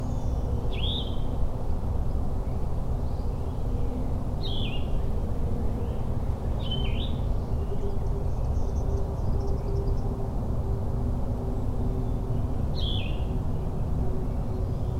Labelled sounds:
Yellow-throated Vireo (Vireo flavifrons)
- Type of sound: song
- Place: South end of Lakeview Rd, Bloomington, Hennepin County, Minnesota, United States
- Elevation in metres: 260
- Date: 2020-06-04 07:30